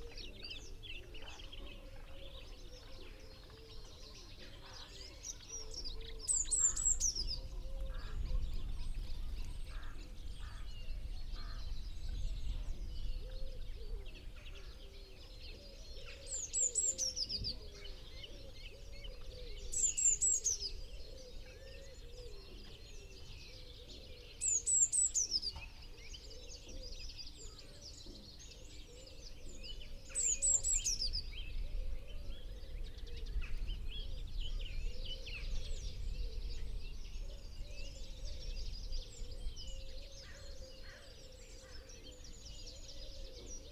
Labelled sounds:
Eurasian Blue Tit (Cyanistes caeruleus)
- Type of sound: call